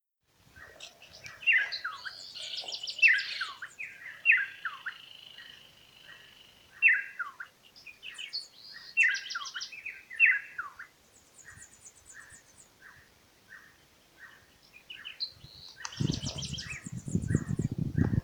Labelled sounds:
Rosy Thrush-tanager (Rhodinocichla rosea)
- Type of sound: song
- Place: Anolaima, Cundinamarca, Colombia
- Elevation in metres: 1600
- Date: 2016-10-25 13:31